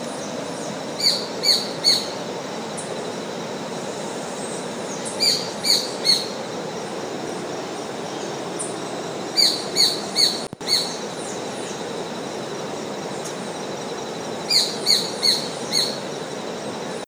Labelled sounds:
Black-billed Treehunter (Thripadectes melanorhynchus)
- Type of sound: song
- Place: Vía Antigua a Neiva, Mirador de los tucanes, Colombia
- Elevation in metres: 1300
- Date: 2016-06-04 10:00
- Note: Eastern andean mountains, amazonian slope at 1300msnm. Andean forest